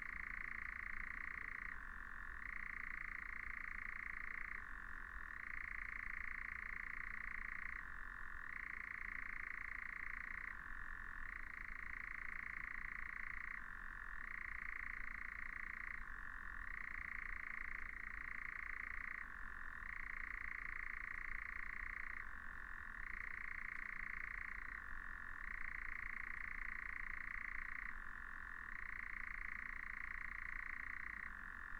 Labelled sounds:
European Nightjar (Caprimulgus europaeus)